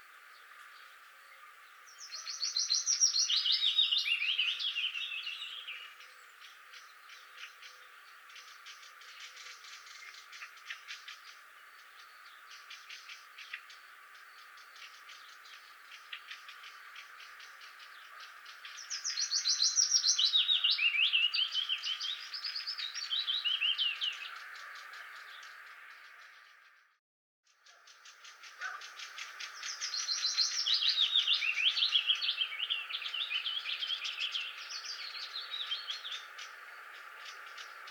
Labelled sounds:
Willow Warbler (Phylloscopus trochilus)
- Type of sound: song